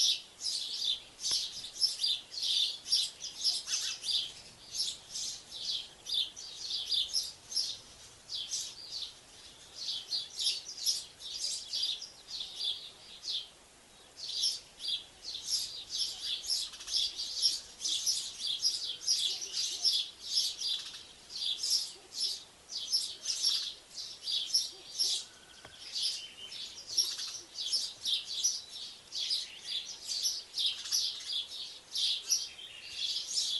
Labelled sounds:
House Sparrow (Passer domesticus)